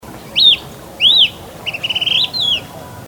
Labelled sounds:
Pileated Flycatcher (Xenotriccus mexicanus)
- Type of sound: song
- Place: Monte Alban, Oaxaca, Mexico
- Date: 2009-03-22